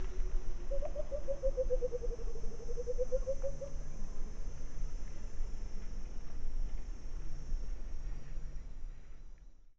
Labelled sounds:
White-browed Coucal (Centropus superciliosus)
- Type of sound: call
- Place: Marabah Dam area, Saudi Arabia
- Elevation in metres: 360
- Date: 2022-08-20 18:00
- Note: Dusk 'bubble' calling from bird in vegetation by dam; not seen